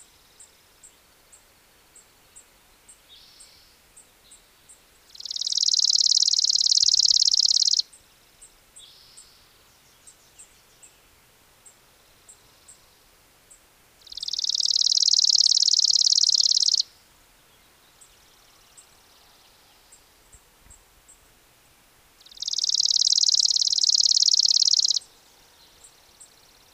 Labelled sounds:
Chipping Sparrow (Spizella passerina)
- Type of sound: song